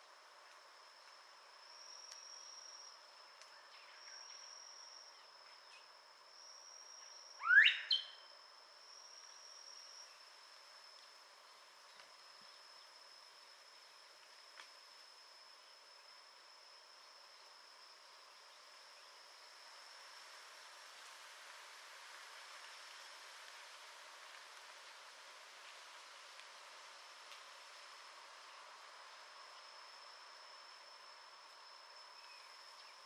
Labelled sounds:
Whistling Fruit Dove (Ptilinopus layardi)
- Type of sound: song